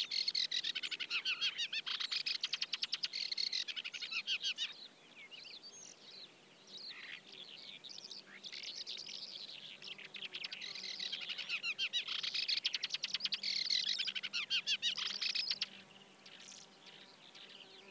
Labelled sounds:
Sykes's Warbler (Iduna rama)
- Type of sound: song